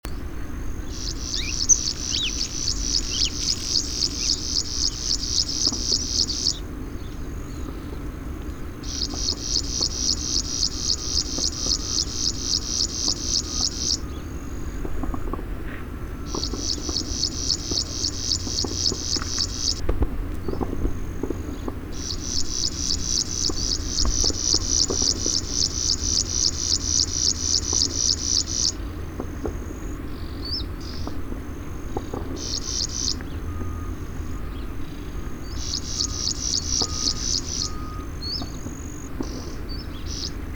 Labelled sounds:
Delicate Prinia (Prinia lepida)
- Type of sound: song
- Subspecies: lepida
- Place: Judailiyat, Kuwait
- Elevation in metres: 0
- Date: 2013-01-06 10:00